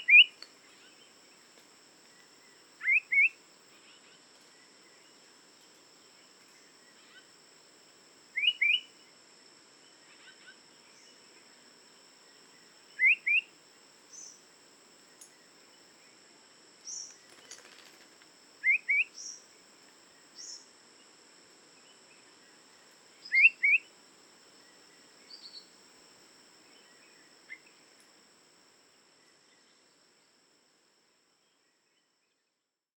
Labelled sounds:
Yellow-browed Bulbul (Acritillas indica)
- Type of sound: call